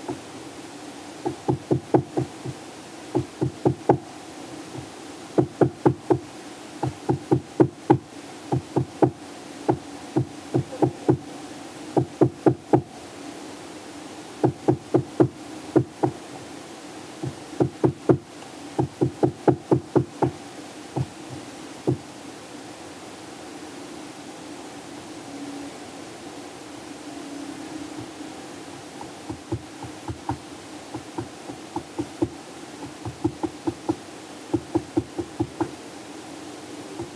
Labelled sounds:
Black Woodpecker (Dryocopus martius)
- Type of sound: drumming